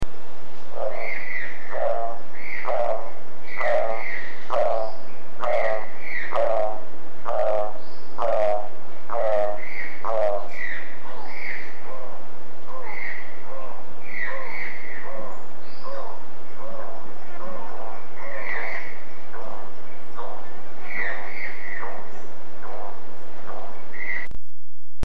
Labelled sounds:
Spot-billed Toucanet (Selenidera maculirostris)
- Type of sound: song
- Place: Reserva Ecológica de Guapiaçu, RJ, Brazil
- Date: 2007-07-03 8:58